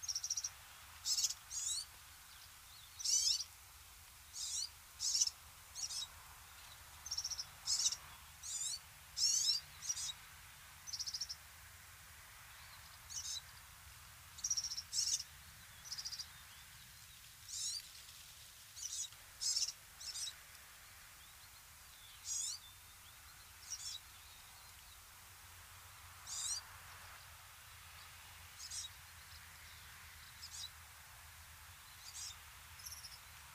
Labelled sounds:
European Serin (Serinus serinus)
- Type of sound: call